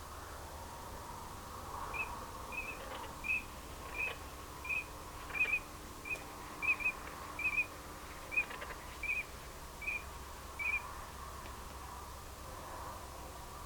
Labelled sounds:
Eurasian Teal (Anas crecca)
- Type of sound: flight call, nocturnal flight call
- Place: Tjele, Viborg Municipality, Central Denmark Region, Denmark
- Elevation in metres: 10
- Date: 2022-02-22 04:30